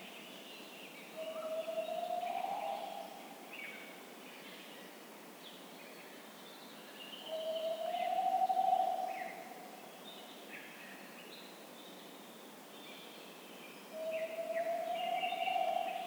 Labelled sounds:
Tawny Owl (Strix aluco)